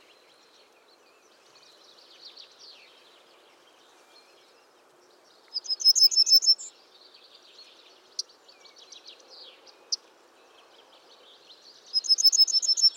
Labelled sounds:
Yellowhammer (Emberiza citrinella)